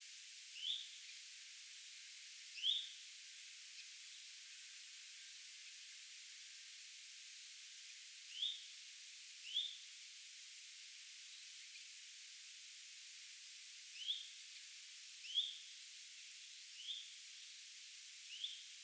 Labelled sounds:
Common Chiffchaff (Phylloscopus collybita)
- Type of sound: call
- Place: Stadtwald Augsburg, WEST OF LANGES GERÄUMT, Germany
- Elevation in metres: 500
- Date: 2015-08-06 05:30